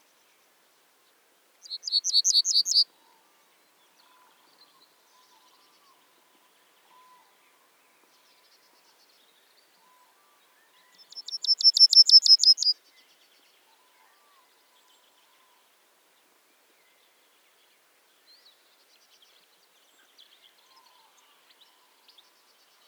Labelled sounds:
Yellowhammer (Emberiza citrinella)
- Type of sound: song